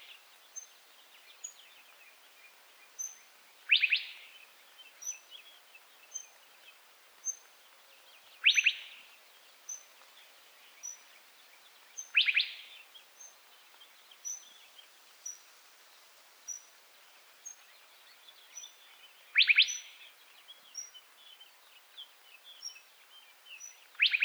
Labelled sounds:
Curve-billed Thrasher (Toxostoma curvirostre)